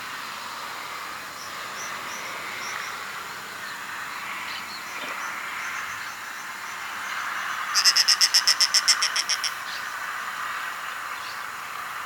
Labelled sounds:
Snail Kite (Rostrhamus sociabilis)
- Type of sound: song
- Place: Victoria, Entre Ríos, Argentina
- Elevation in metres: 10
- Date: 2017-10-14 18:30